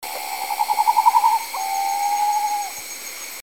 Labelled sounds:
Papuan Pitta (Erythropitta macklotii)
- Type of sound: song
- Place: South Waigeo, Raja Ampat Regency, West Papua, Indonesia
- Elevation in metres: 320
- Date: 2019-08-05 16:30